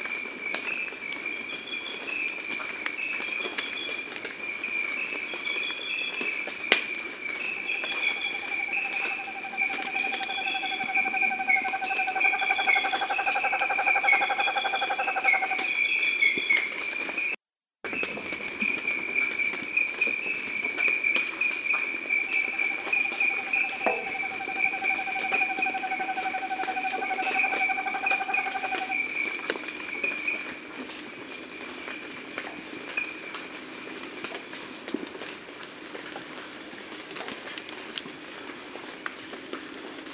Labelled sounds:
Black-capped Screech Owl (Megascops atricapilla)
- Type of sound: song